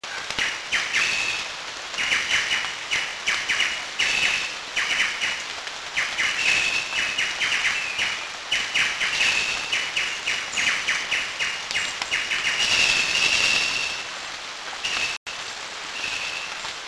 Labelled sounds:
Black-chested Jay (Cyanocorax affinis)
- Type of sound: alarm call
- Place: Panama Achiote Road, Colon Province, Panama
- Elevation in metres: 100
- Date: 2012-05-11